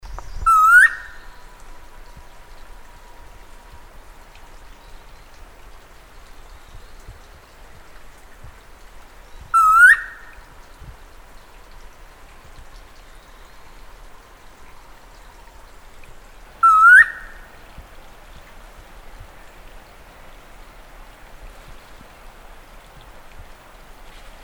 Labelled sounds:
Blue-naped Pitta (Hydrornis nipalensis)
- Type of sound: call
- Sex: male, uncertain
- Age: adult
- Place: Nganglam, Samdrup Jongkhar, Bhutan
- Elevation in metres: 550
- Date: 2019-11-03 15:00